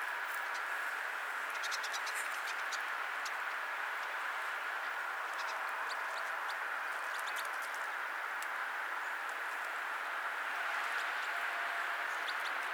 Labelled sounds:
Red Crossbill (Loxia curvirostra)
- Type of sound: call